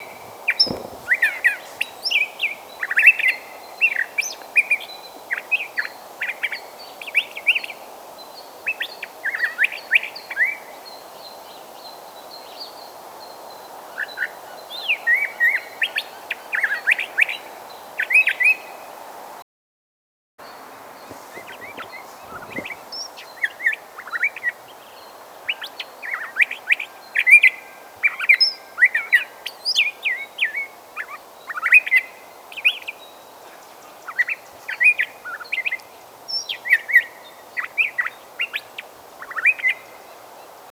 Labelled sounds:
Curve-billed Thrasher (Toxostoma curvirostre)
- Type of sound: song
- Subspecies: palmeri
- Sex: male
- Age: adult
- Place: Finisterra, Pima County, Arizona, United States
- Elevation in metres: 950
- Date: 2023-12-21 07:30
- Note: Trimmed and normalized with light HP filtering. Singing from the top of a cholla